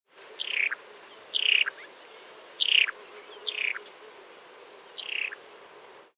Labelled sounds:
Croaking Cisticola (Cisticola natalensis)
- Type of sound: song
- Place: Mkushi farm region, Central province, Zambia
- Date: 2017-12-15 08:30